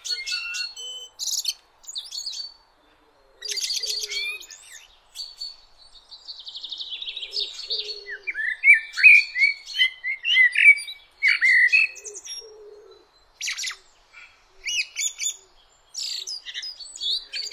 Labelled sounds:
Common Blackbird (Turdus merula)
- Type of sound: song